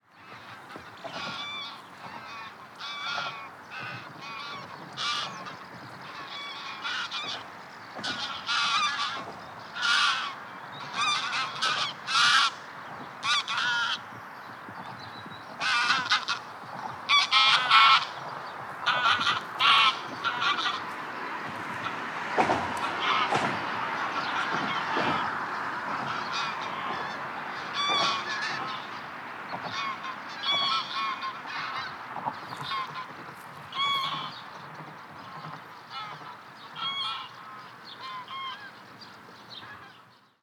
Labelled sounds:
Greylag Goose (Anser anser)
- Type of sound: flight call
- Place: El Condado (near El Rocío), Huelva, Andalusia, Spain
- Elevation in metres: 0
- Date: 2022-07-02 09:05